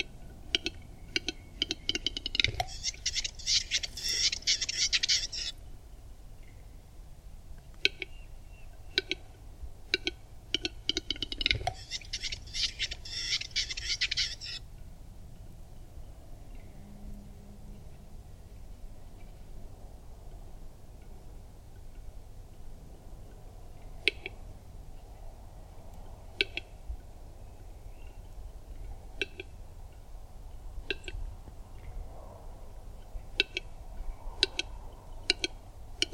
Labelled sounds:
Western Capercaillie (Tetrao urogallus)
- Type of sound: song